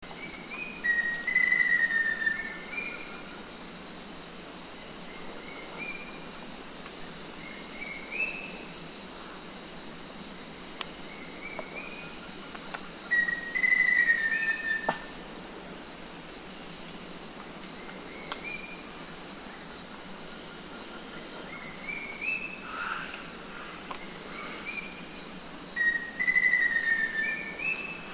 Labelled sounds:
Black-faced Antthrush (Formicarius analis)
- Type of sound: song
- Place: Purus River, Boca do Acre, State of Amazonas, Brazil
- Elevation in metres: 150
- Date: 2015-05-20 06:30
- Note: FCF01681 - Fonoteca Casa da Floresta